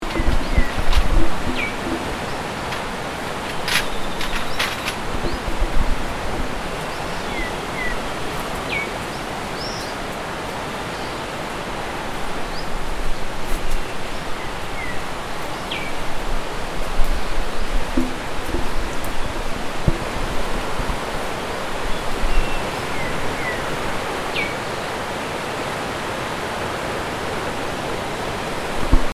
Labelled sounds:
Antioquia Wren (Thryophilus sernai)
- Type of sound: song
- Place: Liborina, Antioquia, Colombia
- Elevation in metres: 460
- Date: 2017-07-21 17:30